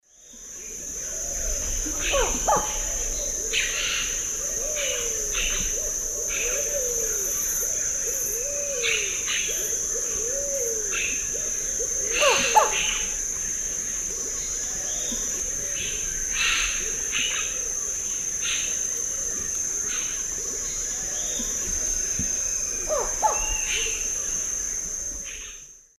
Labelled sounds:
Sungrebe (Heliornis fulica)
- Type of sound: call
- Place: Pastaza: Kapawi area, left bank Río Pastaza, Ecuador
- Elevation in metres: 250